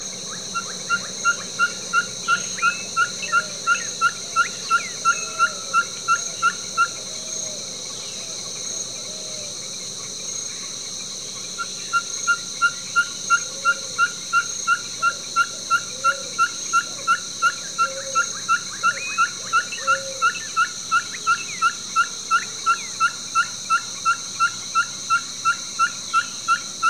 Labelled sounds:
Ferruginous Pygmy Owl (Glaucidium brasilianum)
- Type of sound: song
- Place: Hotel Talinul grounds, San Luis Potosí 100 -, Mexico
- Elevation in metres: 300
- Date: 2000-06-08 08:00